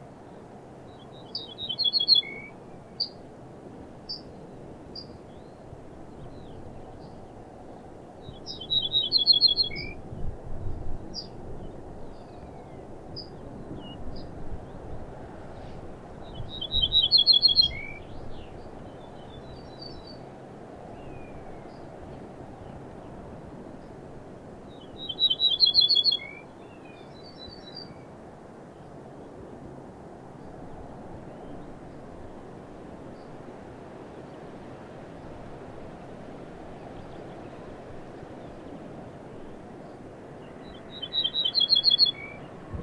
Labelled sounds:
Ortolan Bunting (Emberiza hortulana)
- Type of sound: song